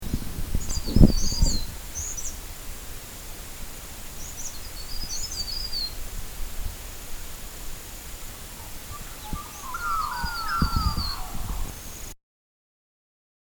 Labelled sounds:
Scarlet Robin (Petroica boodang)
- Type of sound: song
- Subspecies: campbelli
- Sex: male
- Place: Crowea, Shire of Manjimup, Western Australia, Australia
- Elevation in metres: 170
- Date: 2017-04-16 10:00
- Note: Territorial song of adult male, a different individual from XC365174